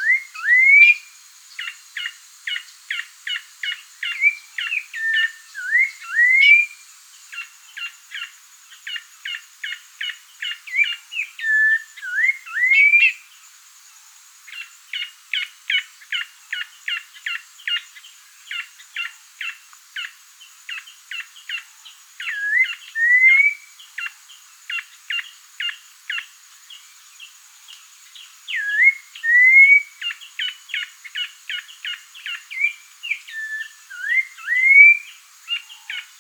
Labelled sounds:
Tanzanian Illadopsis (Illadopsis distans)